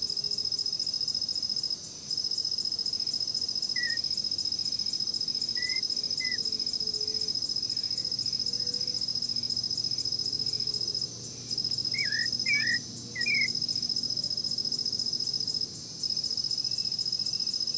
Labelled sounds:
Pale-breasted Thrush (Turdus leucomelas)
- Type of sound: dawn song
- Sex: male
- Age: adult
- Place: Parque Estadual Lago Azul, Campo Mourão, Paraná, Brazil
- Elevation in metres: 650
- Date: 2023-12-25 06:00